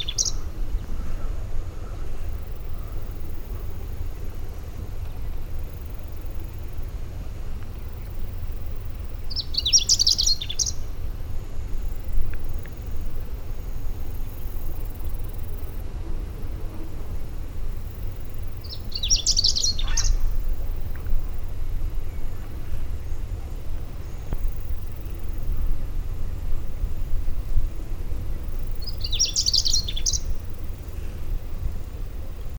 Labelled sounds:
Chestnut-eared Bunting (Emberiza fucata)
- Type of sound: song